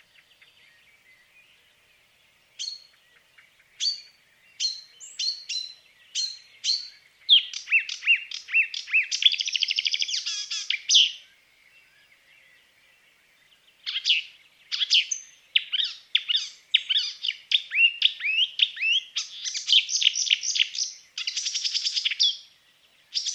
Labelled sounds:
Marsh Warbler (Acrocephalus palustris)
- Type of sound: song